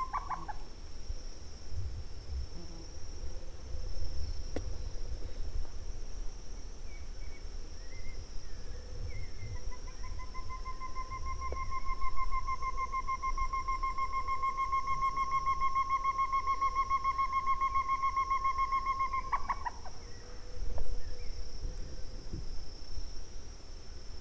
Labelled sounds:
Short-tailed Antthrush (Chamaeza campanisona)
- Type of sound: song